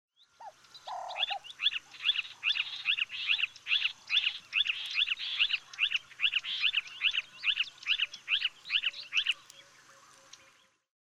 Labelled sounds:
Yellow-breasted Apalis (Apalis flavida)
- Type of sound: song
- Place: River wetland east of Mbala, Northern province, Zambia
- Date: 2016-09-16 09:30